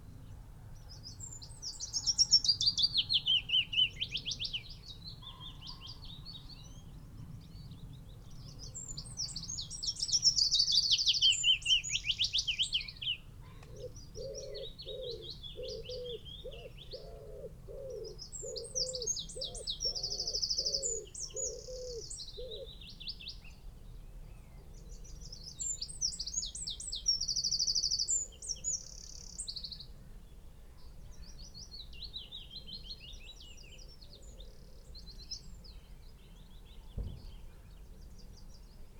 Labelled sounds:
Willow Warbler (Phylloscopus trochilus)
- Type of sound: song